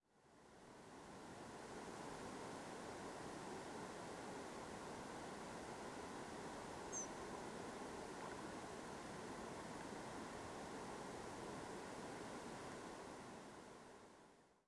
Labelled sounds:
Spotted Flycatcher (Muscicapa striata)
- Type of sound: nocturnal flight call
- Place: Hällögern; Västerbotten, Sweden
- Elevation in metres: 0
- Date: 2023-08-26 01:00